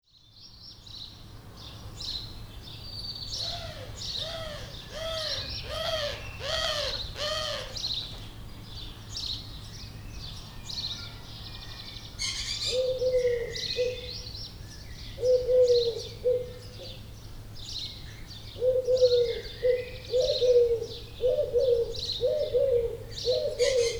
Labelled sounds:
Eurasian Collared Dove (Streptopelia decaocto)
- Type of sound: flight call, song
- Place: Walheim, Baden-Württemberg, Germany
- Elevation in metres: 180
- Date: 2015-05-25
- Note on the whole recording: 0:03 Calls in flight just before landing on rooftop, then singing (2-, 3-, and 4-syllable motifs). 5:01 alarm calls of Common House Martin make everyone calm down a bit, Collared Dove stops singing, looks out for danger, starts singing again. Finally takes off at 6:37. Morning in village